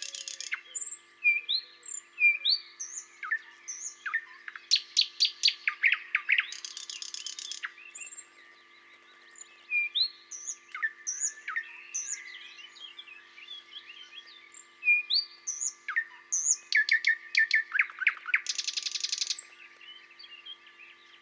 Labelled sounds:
Thrush Nightingale (Luscinia luscinia)